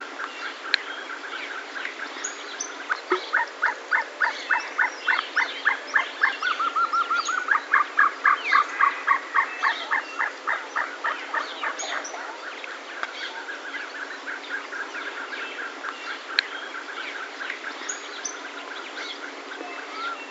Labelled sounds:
Russet-throated Puffbird (Hypnelus ruficollis)
- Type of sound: duet, song
- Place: Bachaquero, Venezuela
- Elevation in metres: 0
- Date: 2011-03-14 10:00